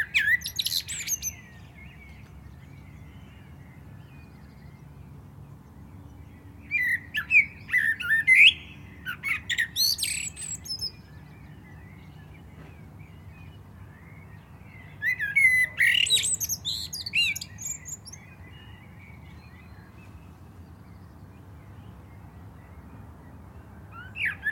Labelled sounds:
Common Blackbird (Turdus merula)
- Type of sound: song